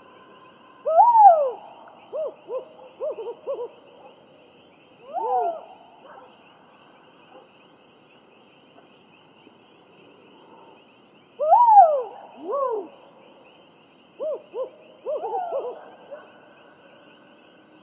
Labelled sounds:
African Wood Owl (Strix woodfordii)